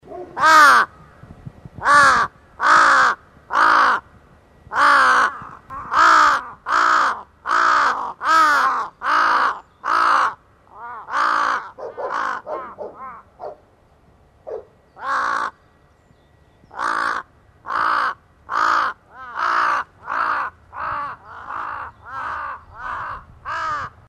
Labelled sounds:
Large-billed Crow (Corvus macrorhynchos)
- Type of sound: alarm call, call
- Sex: female, male
- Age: juvenile
- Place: Kunashir Is., Sahalinskaya oblast', Russian Federation
- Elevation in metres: 0
- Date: 2013-07-19 14:00
- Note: Record not edited